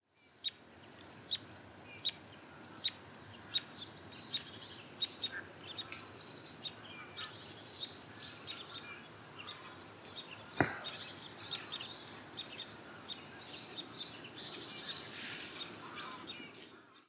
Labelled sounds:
Parrot Crossbill (Loxia pytyopsittacus)
- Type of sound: flight call
- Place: Villanäs, Umeå, Västerbottens län, Sweden
- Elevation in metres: 0
- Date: 2023-09-09 07:00
- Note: SNR 40dB (ISO/ITU). Call type N21